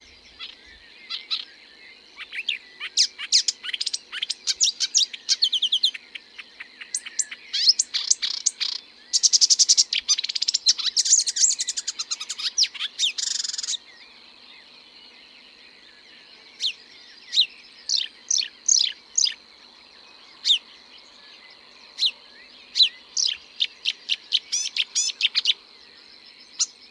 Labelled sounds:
Marsh Warbler (Acrocephalus palustris)
- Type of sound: song
- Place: Neerer See, Neerach ZH, Switzerland
- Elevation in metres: 414
- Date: 2011-06-16 05:30